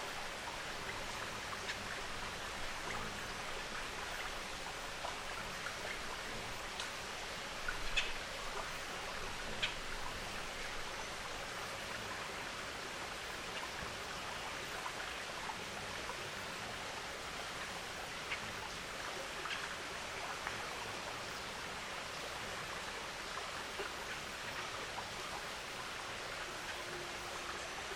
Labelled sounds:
Colombian Mountain Grackle (Macroagelaius subalaris)